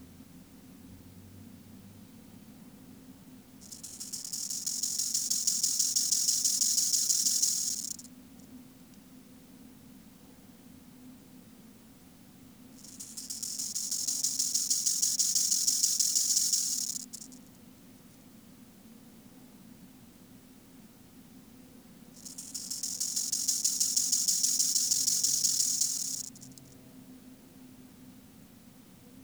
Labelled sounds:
Chorthippus biguttulus
- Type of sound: calling song